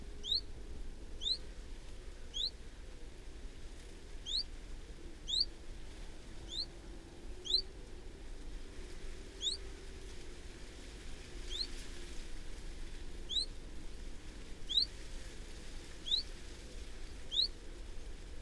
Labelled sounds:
Common Chiffchaff (Phylloscopus collybita)
- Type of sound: call
- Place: Ryedale District (near East Lutton), North Yorkshire, England, United Kingdom
- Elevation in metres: 90
- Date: 2013-09-07 07:35